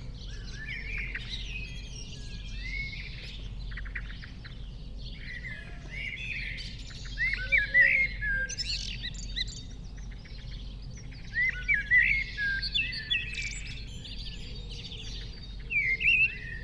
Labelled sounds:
Common Blackbird (Turdus merula)
- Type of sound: song